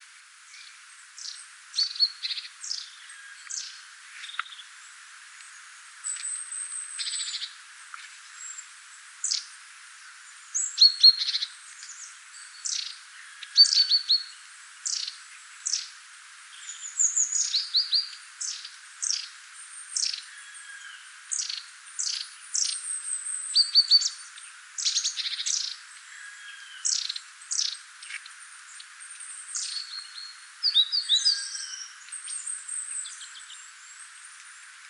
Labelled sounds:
Long-tailed Tit (Aegithalos caudatus)
- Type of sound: alarm call
- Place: Siebentischwald, Augsburg, Bavarian Swabia, Bavaria, Germany
- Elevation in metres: 500
- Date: 2014-10-25 09:00